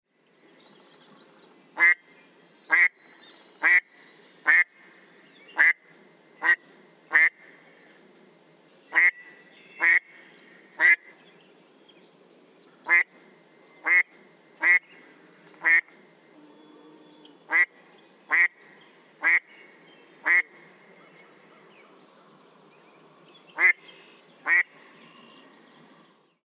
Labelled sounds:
American Black Duck (Anas rubripes)
- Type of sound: alarm call
- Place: Saint-Aimé-des-Lacs, Charlevoix-Est, Québec, Canada
- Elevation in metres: 260
- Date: 2013-07-14 07:01
- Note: Adult giving alarm calls because of my presence. Same individual as XC142766. Habitat: retention basin and marsh